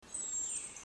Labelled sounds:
European Robin (Erithacus rubecula)
- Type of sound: call
- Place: Heiligenberg (Heidelberg), Karlsruhe, Baden-Württemberg, Germany
- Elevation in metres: 440
- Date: 2019-07-07 16:34